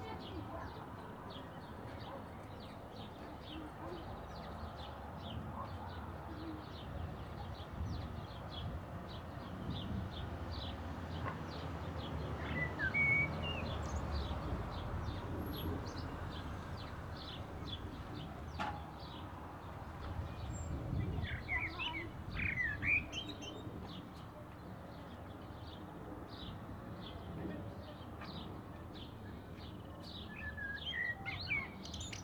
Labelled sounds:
Common Blackbird (Turdus merula)
- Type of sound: song